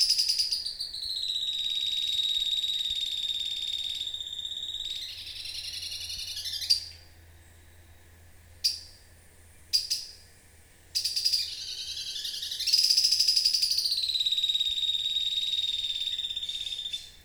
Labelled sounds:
Rufous-breasted Leaftosser (Sclerurus scansor)
- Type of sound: song